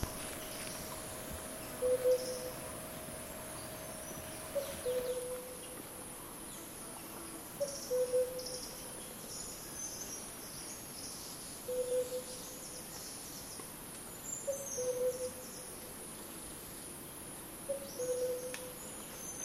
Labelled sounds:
Sunda Cuckoo (Cuculus lepidus)
- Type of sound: song
- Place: Mount Kerinci, West Sumatra, Sumatra, Indonesia
- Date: 2014-06-17
- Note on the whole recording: Near Air Minum